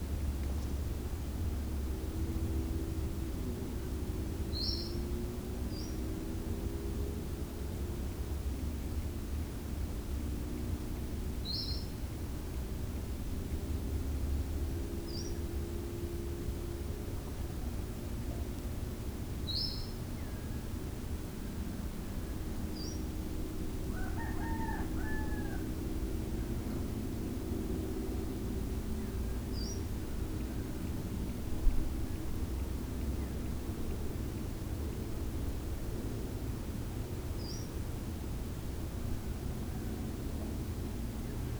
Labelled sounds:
Curve-billed Tinamou (Nothoprocta curvirostris)
- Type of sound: song
- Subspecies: curvirostris
- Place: Calacali, 1.5Km desde la "Y a Moraspungo, Hacienda grande Amarilla, Ecuador
- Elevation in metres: 3000
- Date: 2022-12-16 06:37